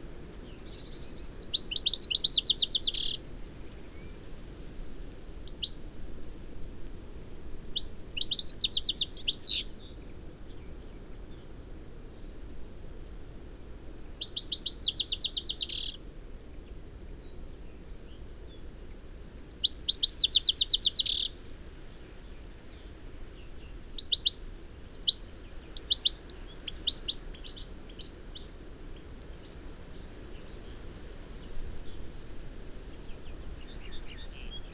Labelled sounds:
European Goldfinch (Carduelis carduelis)